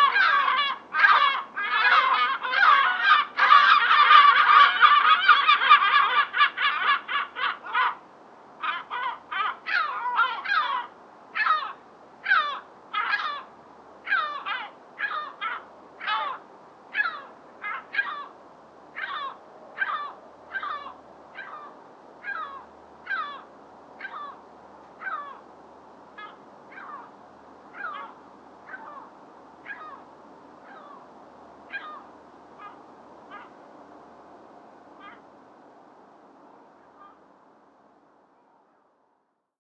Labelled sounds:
Lesser Black-backed Gull (Larus fuscus)
- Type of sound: flight call